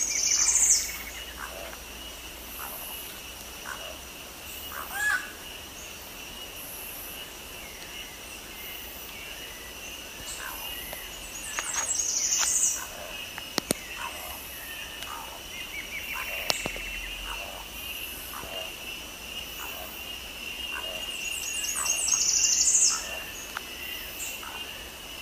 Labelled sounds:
Spot-billed Toucanet (Selenidera maculirostris)
- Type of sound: call